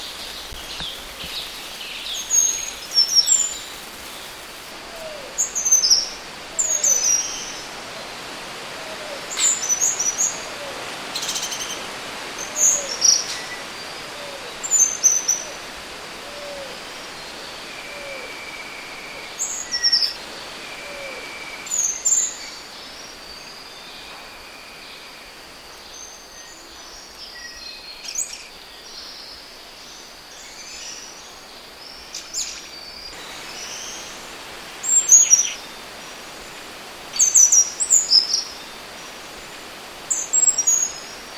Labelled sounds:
Damar Flycatcher (Ficedula henrici)
- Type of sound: call, song
- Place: Damar Island, Southwest Maluku, Indonesia
- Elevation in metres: 320
- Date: 2014-10-16 13:00